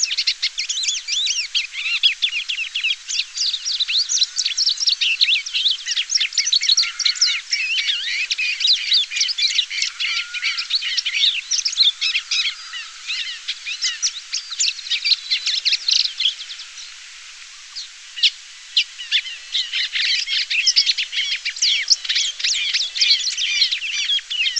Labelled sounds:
Rusty-collared Seedeater (Sporophila collaris)
- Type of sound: song